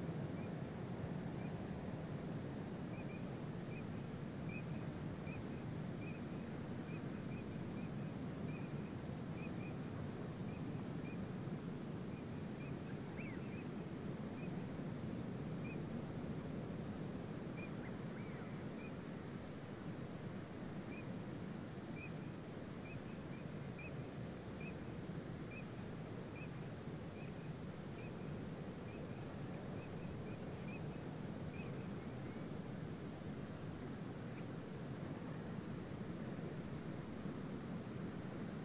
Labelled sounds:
Redwing (Turdus iliacus)
- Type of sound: nocturnal flight call